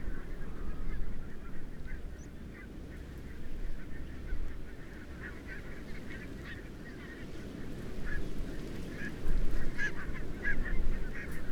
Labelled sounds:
Barnacle Goose (Branta leucopsis)